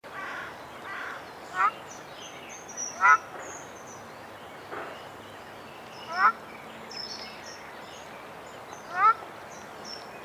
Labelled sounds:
Ruddy Shelduck (Tadorna ferruginea)
- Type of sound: alarm call
- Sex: male
- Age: adult
- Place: Rheinbogen Monheim, Germany
- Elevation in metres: 40
- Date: 2021-06-11 10:15
- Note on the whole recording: Male warning female and 8 pulli swimming on Rhine river